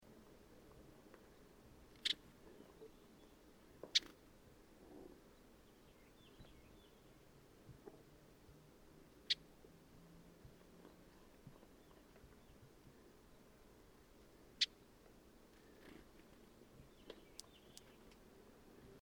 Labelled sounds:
Plain Leaf Warbler (Phylloscopus neglectus)
- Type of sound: call
- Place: Wadi near Masafi, Ras al Khaimah, United Arab Emirates
- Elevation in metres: 550
- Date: 2021-12-17 09:30